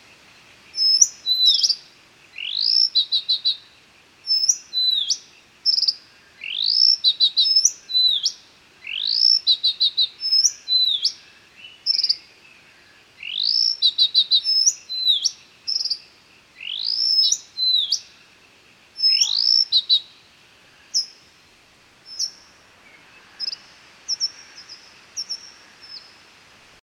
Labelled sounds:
Mountain Wagtail (Motacilla clara)